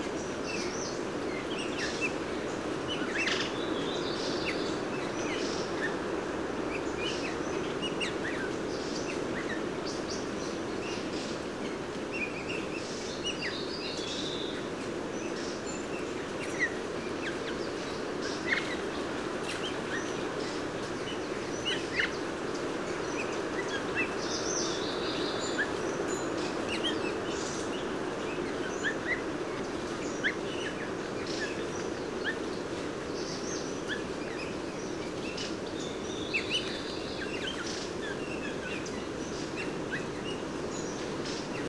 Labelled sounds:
White-cheeked Laughingthrush (Pterorhinus vassali)
- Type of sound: call